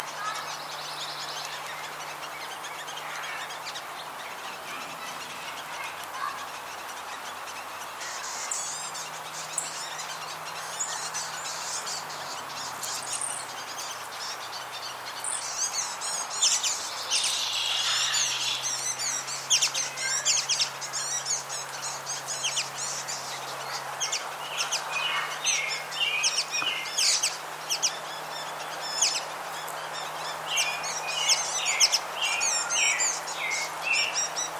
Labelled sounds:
Brown-headed Nuthatch (Sitta pusilla)
- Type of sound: call
- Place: Louisville Point Park, Louisville, Blount County, Tennessee, United States
- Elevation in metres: 260
- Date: 2014-05-21 18:00